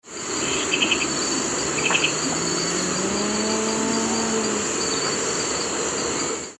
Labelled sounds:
Rufescent Tiger Heron (Tigrisoma lineatum)
- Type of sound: single hoot
- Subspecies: lineatum
- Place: Orellana: Laguna Añangu ('Napo Wildlife Center'), s-bank Río Napo, Ecuador
- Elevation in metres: 230
- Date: 1996-01-27 5:56